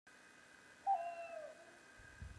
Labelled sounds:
Tawny Owl (Strix aluco)
- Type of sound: call
- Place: Mora, Mora, Évora, Portugal
- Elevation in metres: 110
- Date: 2020-02-02 20:15